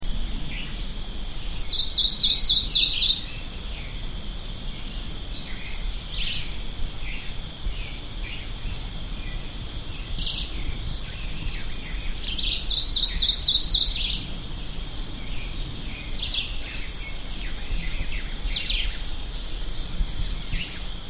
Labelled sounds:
Rufous-crowned Greenlet (Hylophilus poicilotis)
- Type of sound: song
- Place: Rio da Prata, Veranópolis, Rio Grande do Sul, Brazil
- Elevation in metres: 300
- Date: 2008-12-05